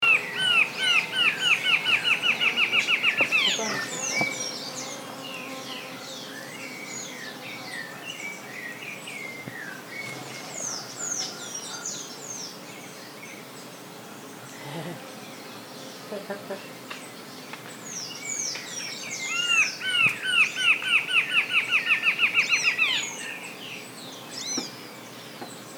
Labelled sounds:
Rufous-capped Antshrike (Thamnophilus ruficapillus)
- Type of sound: song
- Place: Pico da Caledônia, Nova Friburgo, RJ, Brazil
- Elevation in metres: 1800
- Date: 2014-09-28 09:36
- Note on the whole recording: Same individual and session as XC249236. Bird perched in windbreak trees in residential neighborhood along roadside on way up to Pico. Signal amplified several dB, and noise below 100 Hz filtered